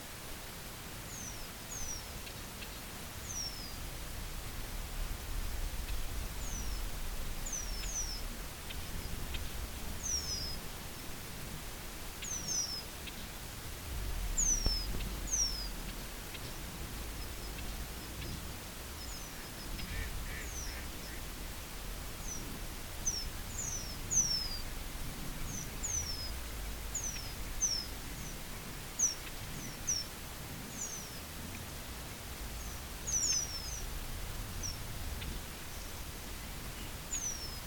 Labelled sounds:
Eurasian Penduline Tit (Remiz pendulinus)
- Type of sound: call
- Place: Encanyissada, Montsià (near Amposta), Tarragona, Catalunya, Spain
- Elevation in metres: 0
- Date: 2021-09-21 07:42